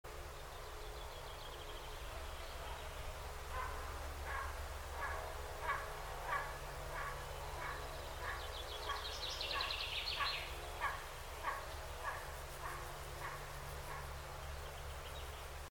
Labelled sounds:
Spanish Imperial Eagle (Aquila adalberti)
- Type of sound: flight call
- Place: adamuz, córdoba, andalucía, Spain
- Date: 2017-06-01
- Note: grabado en monte mediterráneo cerca de un comedero para buitres y otras rapaces